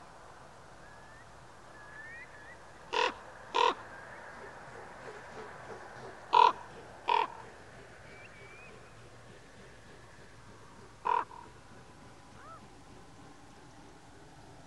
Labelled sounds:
Northern Raven (Corvus corax)
- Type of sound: flight call
- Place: Ballyvoge, Cork, County Cork, Ireland
- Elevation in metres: 20
- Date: 2022-08-20 07:00